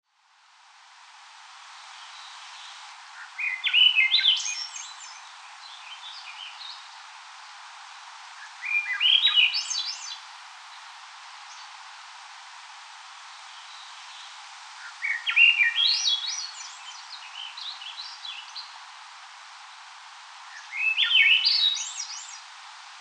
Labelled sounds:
Swainson's Thrush (Catharus ustulatus)
- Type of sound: song
- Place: Canoe Reach, Kinbasket Lake, British Columbia, Canada
- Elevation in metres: 750
- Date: 2015-06-08 08:15